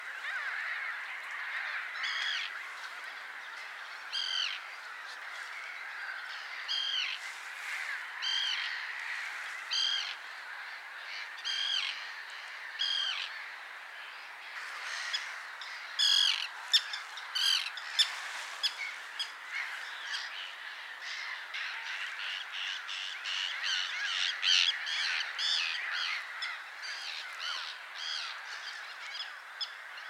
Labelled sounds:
Common Tern (Sterna hirundo)
- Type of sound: flight call
- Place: Allonnes, Sarthe, Pays de la Loire, France
- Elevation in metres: 40
- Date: 2021-04-11 15:00